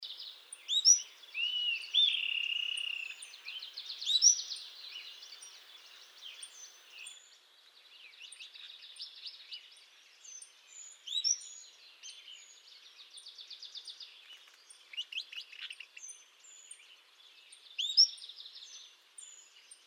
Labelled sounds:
Cordilleran Flycatcher (Empidonax occidentalis)
- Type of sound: call
- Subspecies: hellmayri
- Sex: male
- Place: Rucker Canyon, Chiricahua Mountains, United States
- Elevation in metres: 1800
- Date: 2015-05-31 05:21
- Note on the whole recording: male position notes and various fairly good little growly calls, e.g., 0:14 and twice after 0:36